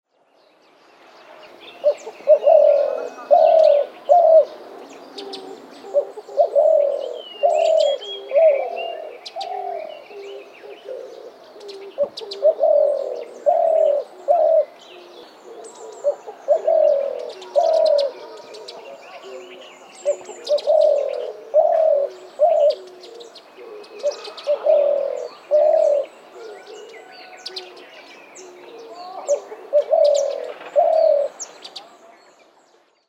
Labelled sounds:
Spotted Dove (Spilopelia chinensis)
- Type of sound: song
- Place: Tashigang, Bhutan
- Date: 2008-04-23